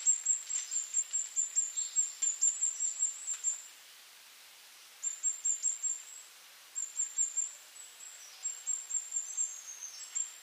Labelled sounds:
Common Firecrest (Regulus ignicapilla)